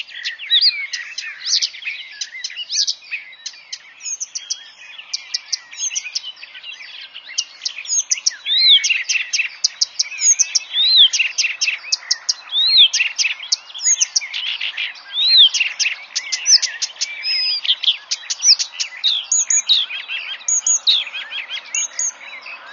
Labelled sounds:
Blyth's Reed Warbler (Acrocephalus dumetorum)